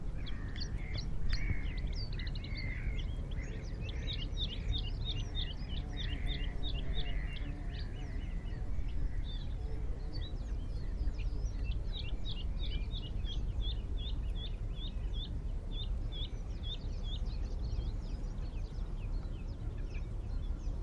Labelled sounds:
Bluethroat (Luscinia svecica)
- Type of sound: song
- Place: Peine (near Ilsede), Niedersachsen, Germany
- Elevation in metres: 60
- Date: 2021-03-30 09:55